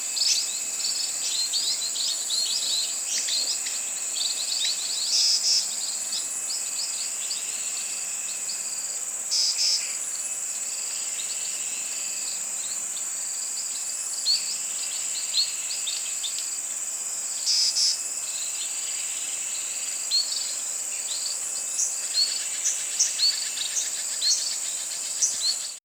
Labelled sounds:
White-rumped Munia (Lonchura striata)
- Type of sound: call
- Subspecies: subsquamicollis
- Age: adult
- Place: Hulu Langat District (near Hulu Langat), Selangor, Malaysia
- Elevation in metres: 380
- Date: 2023-12-28 11:30